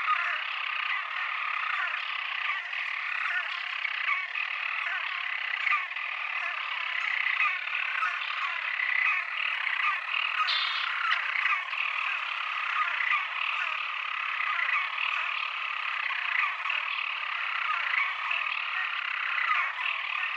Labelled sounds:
European Storm Petrel (Hydrobates pelagicus)